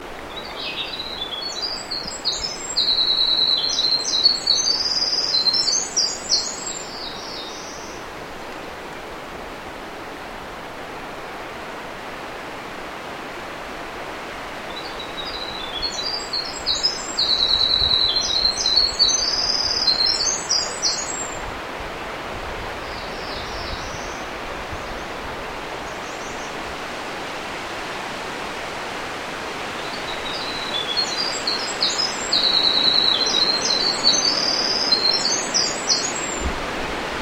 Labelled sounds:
Winter Wren (Troglodytes hiemalis)
- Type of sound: song
- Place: Katahdin Woods & Waters National Monument, Swift Brook Road, Penobscot County, Maine, United States
- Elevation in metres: 200
- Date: 2017-06-14 07:44